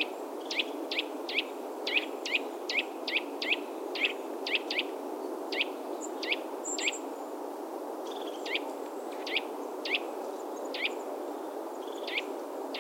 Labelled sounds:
Eurasian Nuthatch (Sitta europaea)